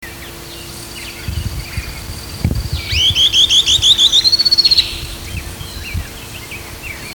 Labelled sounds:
Slaty Becard (Pachyramphus spodiurus)
- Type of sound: song
- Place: 20km W Macara, Loja, Ecuador
- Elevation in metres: 700
- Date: 2007-04-02 18:00